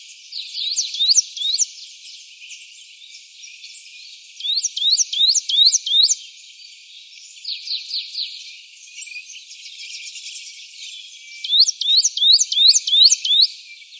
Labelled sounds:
Golden-breasted Bunting (Emberiza flaviventris)
- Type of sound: song
- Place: Kamembe, Rwanda
- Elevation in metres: 1500
- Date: 2008-05-28 8:45